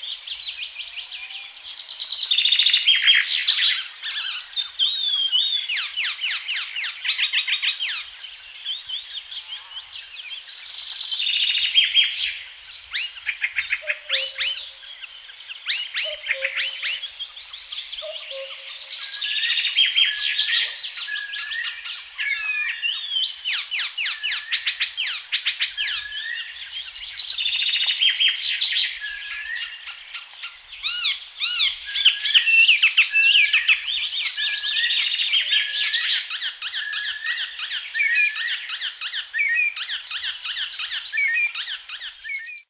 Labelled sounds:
Icterine Warbler (Hippolais icterina)
- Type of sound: song